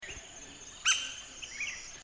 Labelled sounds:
Laced Woodpecker (Picus vittatus)
- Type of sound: call
- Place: Romdoul Veasna Community Forest, Oddar Meanchey Province, Cambodia
- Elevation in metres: 60
- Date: 2010-11-21 06:55